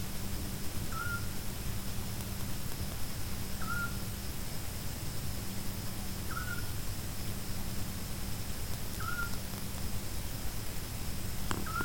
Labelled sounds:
Eurasian Scops Owl (Otus scops)
- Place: Guglionesi, Provincia di Campobasso, Molise, Italy
- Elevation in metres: 190
- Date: 2021-07-29 21:00